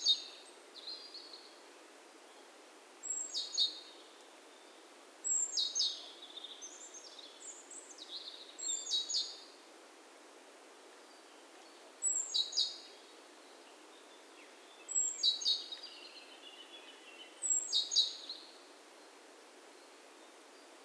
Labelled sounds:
Great Tit (Parus major)